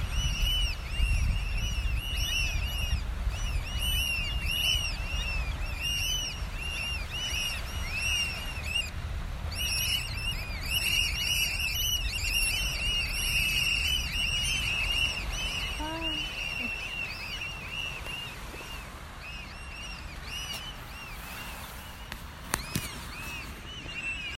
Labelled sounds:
Black Oystercatcher (Haematopus bachmani)
- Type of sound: call